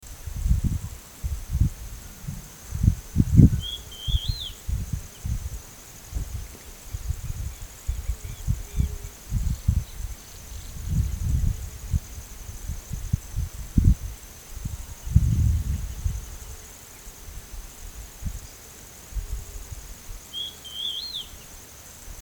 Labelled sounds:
Stripe-backed Antbird (Myrmorchilus strigilatus)
- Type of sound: song
- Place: Ledesma, Jujuy, Argentina
- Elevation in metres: 360
- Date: 2019-09-09 12:56